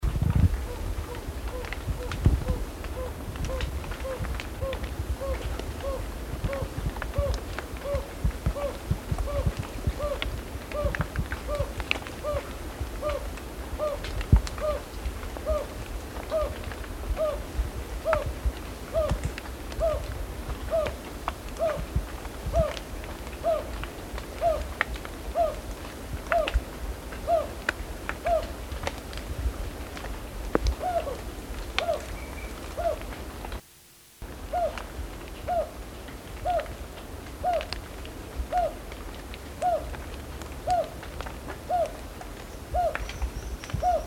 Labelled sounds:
Jocotoco Antpitta (Grallaria ridgelyi)
- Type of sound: call, song
- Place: Zamora-Chinchipe: Ventanilla-Christopher Parson trail, Reserva Tapichalaca, Ecuador
- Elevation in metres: 2650
- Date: 2006-03-16 08:52
- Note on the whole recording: After playback of a single song. Humid forest